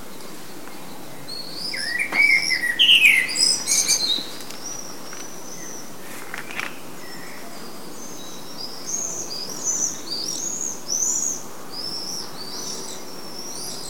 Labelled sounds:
Common Blackbird (Turdus merula)
- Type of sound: song